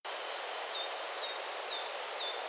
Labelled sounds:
Coal Tit (Periparus ater)
- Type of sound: call
- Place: Baikal Ringing Station, Tankhoy, Irkutsk, Russian Federation
- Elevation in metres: 440
- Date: 2018-05-15 08:25